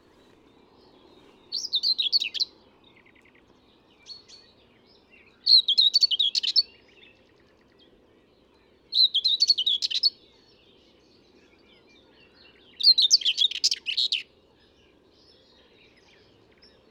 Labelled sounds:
Common Whitethroat (Curruca communis)
- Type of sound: song